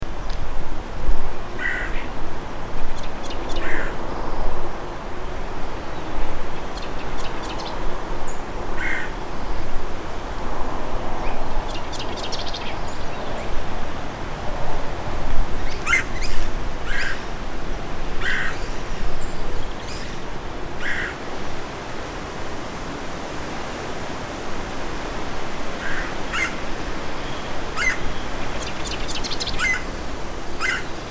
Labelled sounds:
Red-headed Woodpecker (Melanerpes erythrocephalus)
- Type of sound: call
- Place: Warbler Grove, Lake Quivira NWR, Stafford County, Kansas, United States
- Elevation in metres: 550
- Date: 2017-05-11 10:33
- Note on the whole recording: Extended cut of gentle contact calls between a presumably mated pair moving among snaggy limbs of shelterbreak trees along path. Occasional wind buffeting of microphone on that breezy morning